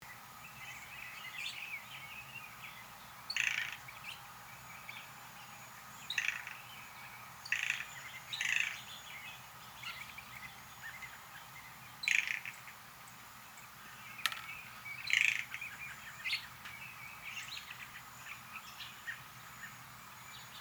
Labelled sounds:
Blue Jay (Cyanocitta cristata)
- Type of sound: call
- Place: Tama (near Burlington), Des Moines, Iowa, United States
- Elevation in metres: 220
- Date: 2020-02-07 08:30
- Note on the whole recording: About 20m away in deciduous woodland